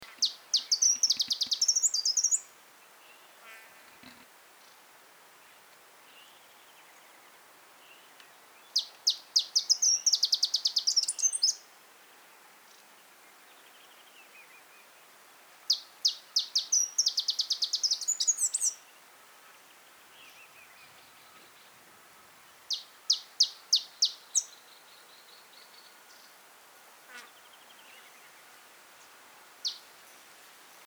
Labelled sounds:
Marico Sunbird (Cinnyris mariquensis)
- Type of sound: song
- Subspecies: mariquensis
- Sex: male
- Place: Polokwane Game Reserve, Polokwane, Limpopo, South Africa
- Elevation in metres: 1300
- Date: 2019-10-29 11:39